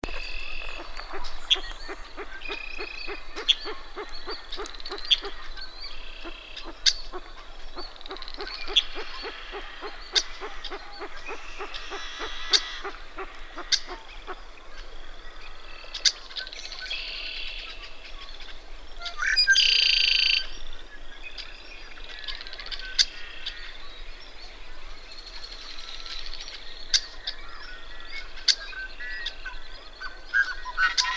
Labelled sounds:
Red-winged Blackbird (Agelaius phoeniceus)
- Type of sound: km south of Fishing Lake, SK call, song, two chek calls and song
- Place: Canada
- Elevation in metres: 3
- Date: 2013-06-04 21:13